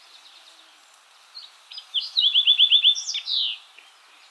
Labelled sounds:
Slate-colored Fox Sparrow (Passerella schistacea)
- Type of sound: song
- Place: Colorado (near Hayden), Routt County, Colorado, United States
- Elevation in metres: 2000
- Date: 2017-06-04 13:35
- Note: This Fox Sparrow alternated between two song types. The other song type is given at XC374023. To hear a long clip of the bird alternating between the two song types, listen to XC374025